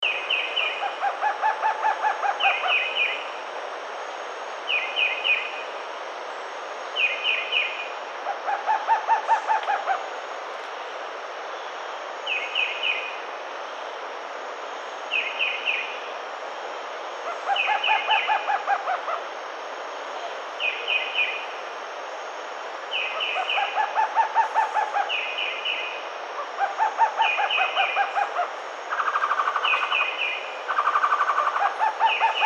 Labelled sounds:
Lattice-tailed Trogon (Trogon clathratus)
- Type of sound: call, song
- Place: Braulio Carrillo NP, Quebrada Gonzalez HQ, Las Palmas trail, Heredia, Costa Rica
- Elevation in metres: 500
- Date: 2016-12-03 07:00
- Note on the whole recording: male song, female call